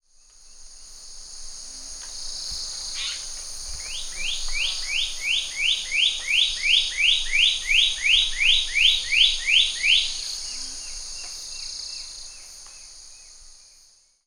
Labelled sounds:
Rufous Paradise Flycatcher (Terpsiphone cinnamomea)
- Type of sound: song
- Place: PICOP, Philippines
- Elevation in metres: 150